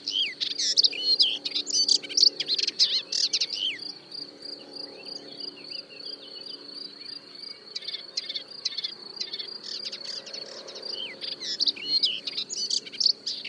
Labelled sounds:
Melodious Warbler (Hippolais polyglotta)
- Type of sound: song